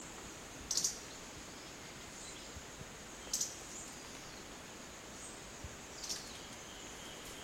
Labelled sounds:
White-tailed Ant Thrush (Neocossyphus poensis)
- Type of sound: call
- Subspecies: poensis
- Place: Parc National du Banco, Ivory Coast
- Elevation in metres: 30
- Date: 2016-04-26 09:45
- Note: Contact calls between two birds